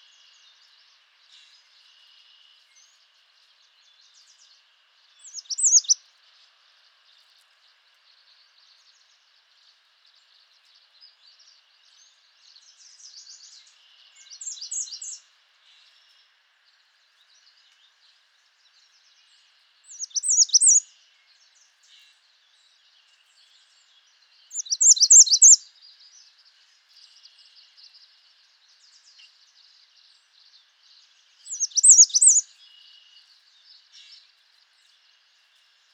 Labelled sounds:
American Redstart (Setophaga ruticilla)
- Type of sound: song